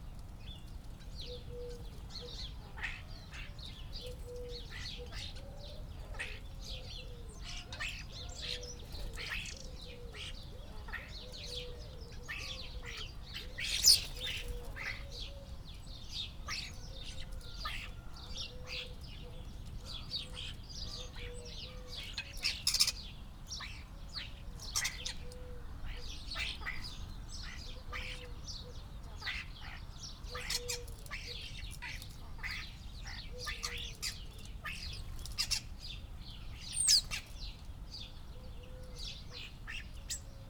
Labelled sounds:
Common Starling (Sturnus vulgaris)
- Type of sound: call